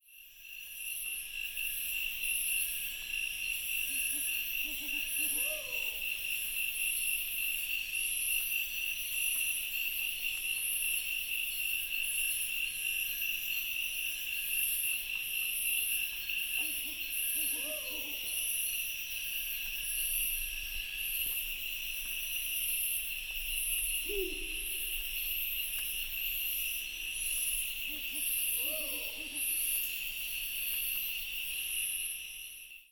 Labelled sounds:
African Wood Owl (Strix woodfordii)
- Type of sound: song
- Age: adult
- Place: Ouesso, Sangha, Congo (Brazzaville)
- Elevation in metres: 500
- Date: 2019-10-06 22:15
- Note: one deep, short and single call of vermiculated fishing owl between the duet of two african wood owls